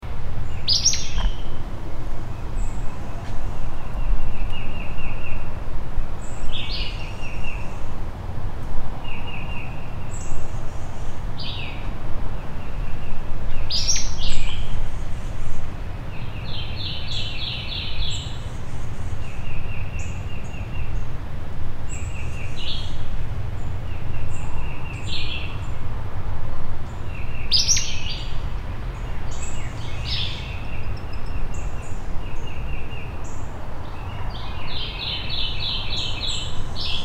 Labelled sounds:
Acadian Flycatcher (Empidonax virescens)
- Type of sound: song
- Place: Overland Park Arboretum & Botanical Gardens, Johnson County, Kansas, United States
- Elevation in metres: 300
- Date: 2017-05-15 09:33
- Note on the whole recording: Natural song including occasional twitters from bird in wooded ravine several meters off mulched trail